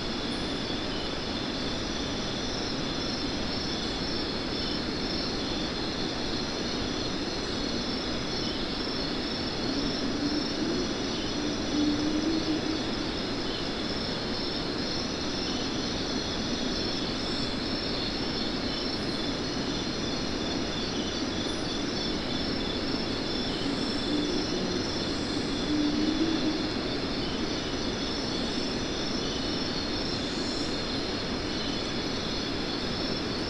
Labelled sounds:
Nocturnal Curassow (Nothocrax urumutum)
- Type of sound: song